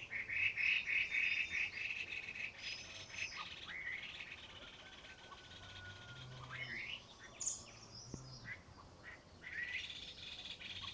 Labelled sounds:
Grey-sided Laughingthrush (Pterorhinus caerulatus)